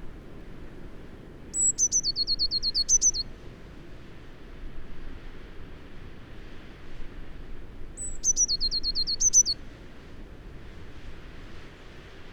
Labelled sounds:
Eurasian Blue Tit (Cyanistes caeruleus)
- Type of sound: call